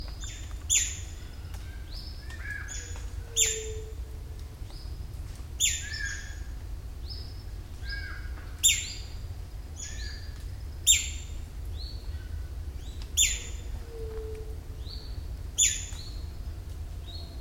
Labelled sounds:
Russet-winged Spadebill (Platyrinchus leucoryphus)
- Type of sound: call
- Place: Urussanga, Santa Catarina, Brazil
- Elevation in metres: 170
- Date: 2017-05-21 17:30